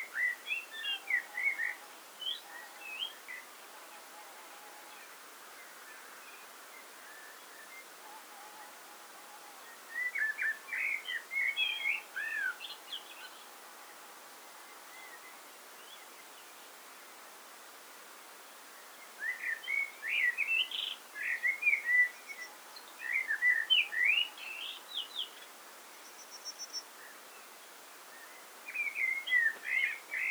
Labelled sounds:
Common Blackbird (Turdus merula)
- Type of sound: song